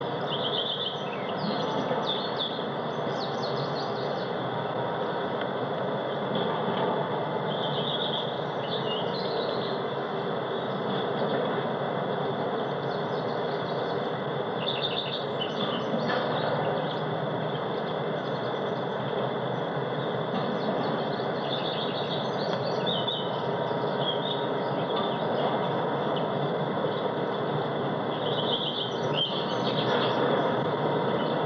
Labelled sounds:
Common Redstart (Phoenicurus phoenicurus)
- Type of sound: song
- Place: Cheboksary, Russian Federation
- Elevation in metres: 140
- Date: 1991-06-16
- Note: Old record on Cassette Player